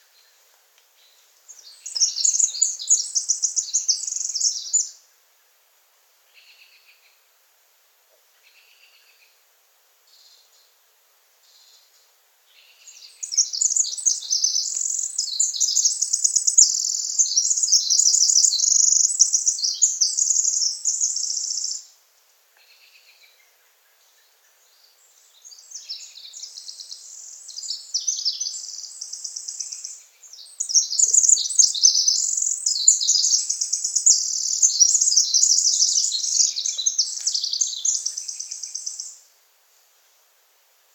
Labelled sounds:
Pacific Wren (Troglodytes pacificus)
- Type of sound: song
- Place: Elk Creek Ridge Road, Dora, Coos County, Oregon, United States
- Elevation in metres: 140
- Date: 2021-04-14 10:11